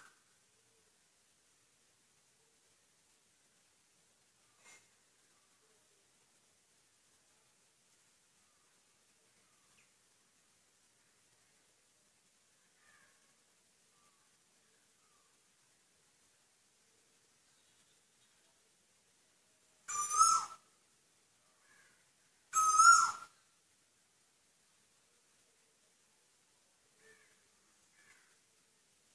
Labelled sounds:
Asian Koel (Eudynamys scolopaceus)
- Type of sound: call